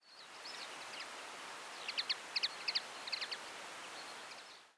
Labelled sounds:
Common Linnet (Linaria cannabina)
- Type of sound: flight call
- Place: Sääre, Saaremaa Parish, Saare County, Estonia
- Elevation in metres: 0
- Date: 2021-10-13 08:00
- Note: Migrating bird. HPF